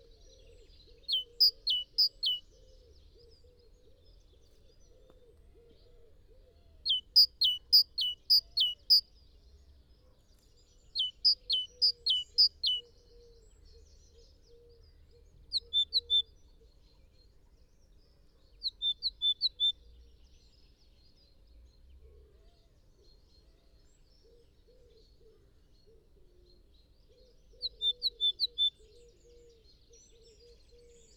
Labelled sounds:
Great Tit (Parus major)